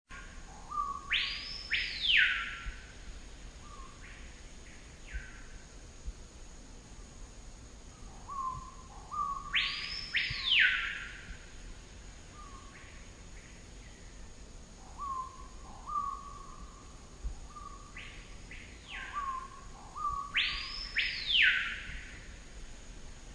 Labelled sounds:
Screaming Piha (Lipaugus vociferans)
- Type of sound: song
- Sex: male
- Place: Benevides, Pará, Brazil
- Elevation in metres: 30
- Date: 2002-08-11 04:30
- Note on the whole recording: Songs of one male in a lek site. Name of the site Fazenda Morelandia. A second male at some distance